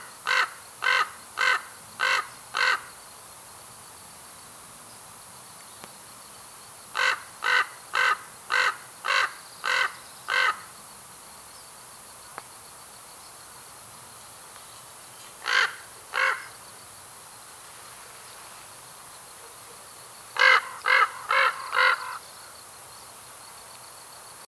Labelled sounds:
Northern Raven (Corvus corax)
- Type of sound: call